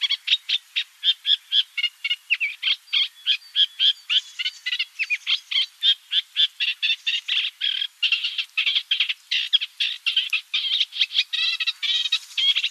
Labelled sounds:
Eurasian Reed Warbler (Acrocephalus scirpaceus)
- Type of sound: song